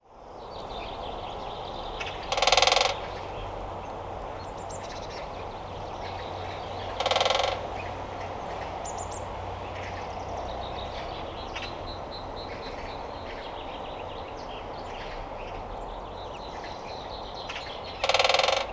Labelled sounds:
Great Spotted Woodpecker (Dendrocopos major)
- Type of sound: drumming
- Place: Stora Tuvan, Umeå, Västerbottens län, Sweden
- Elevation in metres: 0
- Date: 2017-04-18 08:00
- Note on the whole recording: Drumming on ironed pole top